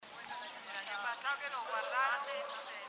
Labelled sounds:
Grey Wagtail (Motacilla cinerea)
- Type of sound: flight call
- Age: adult
- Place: Monfragüe (near Torrejón el Rubio), Cáceres, Extremadura, Spain
- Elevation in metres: 300
- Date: 2022-04-02 18:50